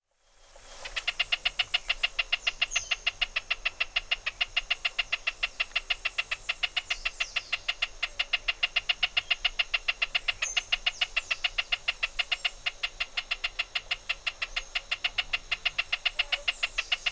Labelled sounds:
Pinto's Spinetail (Synallaxis infuscata)
- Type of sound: song
- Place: Serra do Quengo, Usina Frei Caneca, Jaqueira, Pernambuco, Brazil
- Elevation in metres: 750
- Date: 2023-11-21 10:02